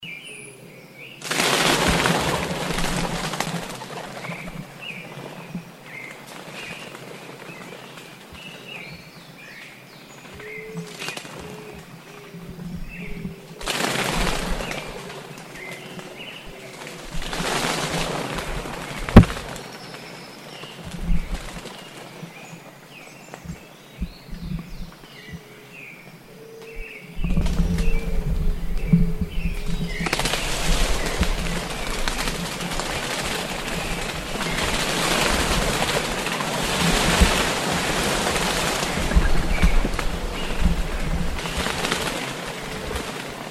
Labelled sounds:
Eared Dove (Zenaida auriculata)
- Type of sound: wing sounds
- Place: Garça, São Paulo, Brazil
- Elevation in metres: 650
- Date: 2010-10-31 04:00
- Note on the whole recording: hundred of individuals